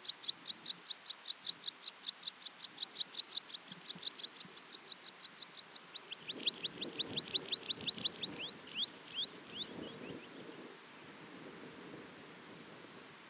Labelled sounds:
Water Pipit (Anthus spinoletta)
- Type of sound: song